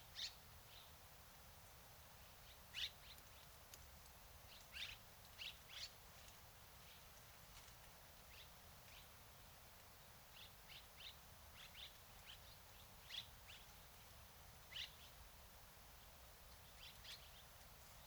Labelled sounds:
Red-rumped Swallow (Cecropis daurica)
- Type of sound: flight call